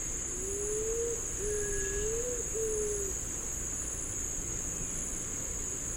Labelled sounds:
Orange-bellied Fruit Dove (Ptilinopus iozonus)
- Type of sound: song
- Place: Makbon, Sorong, Papua Barat, Indonesia
- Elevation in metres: 20
- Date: 2017-09-09 08:00